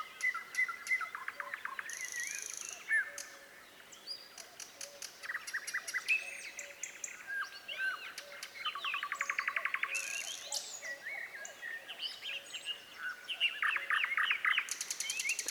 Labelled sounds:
Thrush Nightingale (Luscinia luscinia)
- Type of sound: song